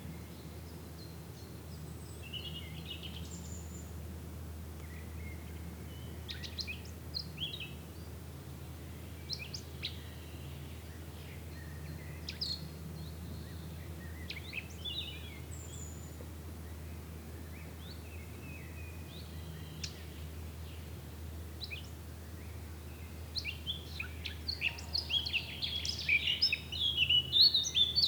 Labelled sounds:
Eurasian Blackcap (Sylvia atricapilla)
- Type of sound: song